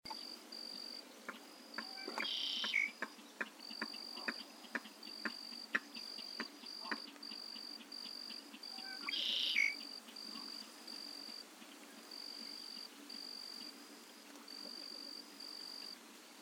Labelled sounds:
King Rail (Rallus elegans)
- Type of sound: 'kek' series
- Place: Rutherford Beach Rd, Cameron Parish, LA, United States
- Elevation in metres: 1
- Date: 2008-04-12 19:25
- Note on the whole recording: Response to playback from a bird in brackish marsh. After one bout of playback, bird ran into open, called, and then flushed into ditch, flushing up, in turn, a Porzana carolina